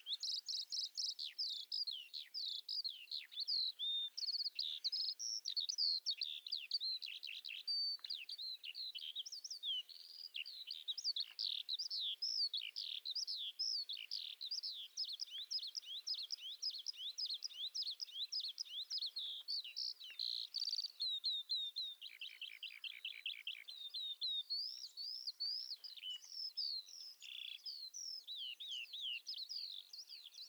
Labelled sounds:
Eurasian Skylark (Alauda arvensis)
- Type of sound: song